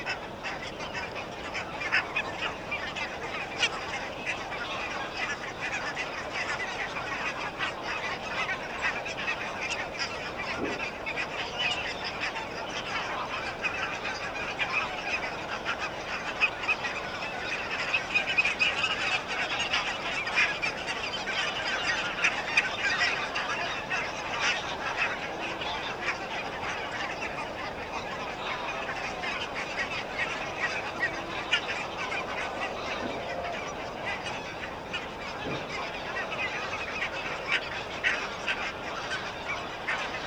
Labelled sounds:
Barnacle Goose (Branta leucopsis)
- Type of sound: call
- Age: adult
- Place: De Cocksdorp, Texel, North Holland, Netherlands
- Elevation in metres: 0
- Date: 2023-12-27 15:00
- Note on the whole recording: Flock of hundreds of white-faced barnacles. Also mixed with other species of Anser